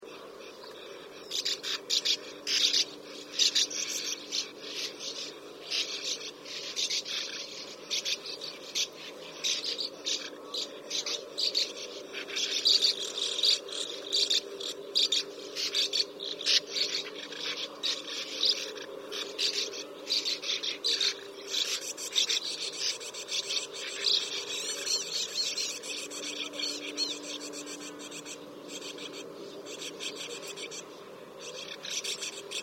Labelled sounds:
Sand Martin (Riparia riparia)
- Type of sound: call, flight call
- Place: Flix, La Ribera d'Ebre, Catalunya, Spain
- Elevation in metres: 40
- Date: 2021-07-25 09:00
- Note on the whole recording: Birds in flight near a breeding colony